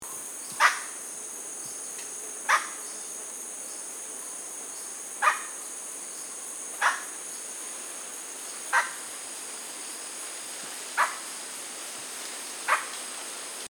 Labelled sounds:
Baudo Oropendola (Psarocolius cassini)
- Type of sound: call
- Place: Rio Nuqui near Nuqui, Choco, Colombia
- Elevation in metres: 15
- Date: 2008-07-21 16:15
- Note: Calls from a single bird in a flock of about 25 moving around with 5 Chestnut-headed Oropendolas, Choco Toucan, Purple-throated Fruitcrow, and Black-chested Jay. This bird had flown a bit away from the flock and was calling quietly over my head